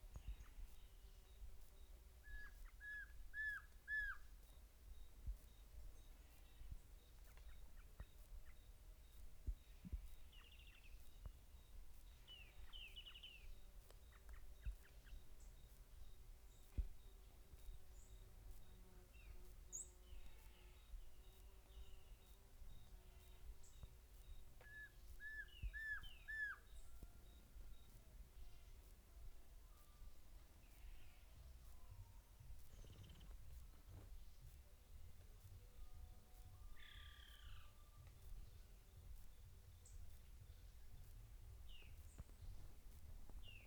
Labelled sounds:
Masked Trogon (Trogon personatus)
- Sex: male
- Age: adult
- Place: Villamaría, Caldas, Colombia
- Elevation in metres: 2500
- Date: 2021-02-25 07:30